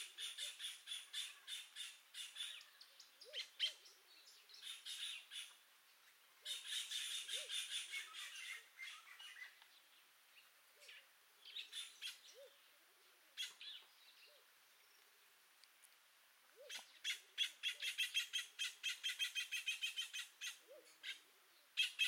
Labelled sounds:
White-billed Buffalo Weaver (Bubalornis albirostris)